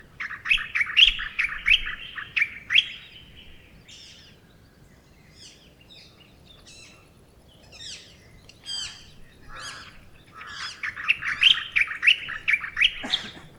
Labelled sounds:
White-browed Bulbul (Pycnonotus luteolus)
- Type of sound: call
- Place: IIT Madras, Chennai, Tamil Nadu, India
- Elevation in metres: 10
- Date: 2019-02-25 07:05